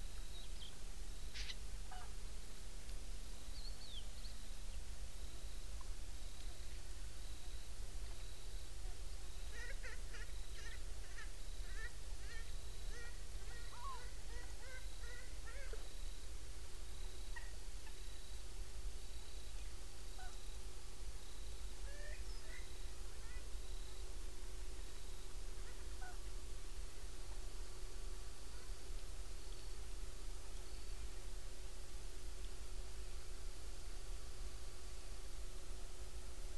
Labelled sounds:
Common Moorhen (Gallinula chloropus)
- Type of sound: call